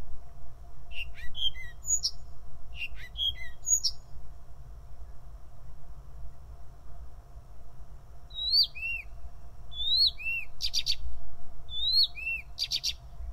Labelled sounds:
Blyth's Reed Warbler (Acrocephalus dumetorum)